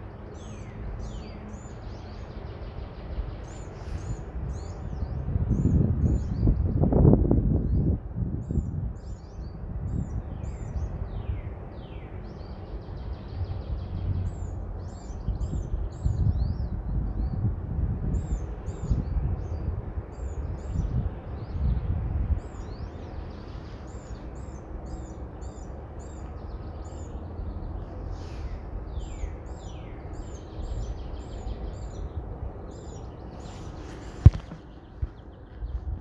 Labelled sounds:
Blue-grey Gnatcatcher (Polioptila caerulea)
- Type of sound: call